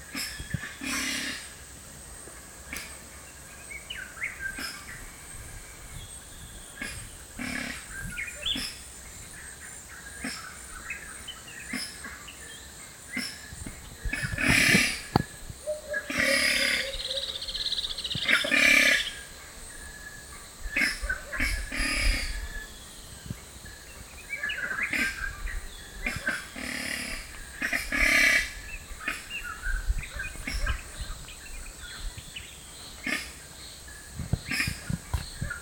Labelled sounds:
Crested Guineafowl (Guttera pucherani)
- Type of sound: song